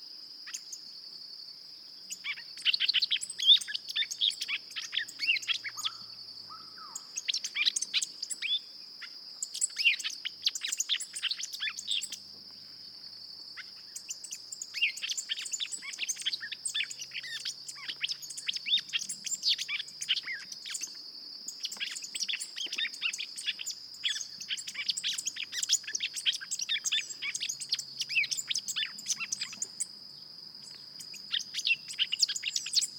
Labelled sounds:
Green-chinned Euphonia (Euphonia chalybea)
- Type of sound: song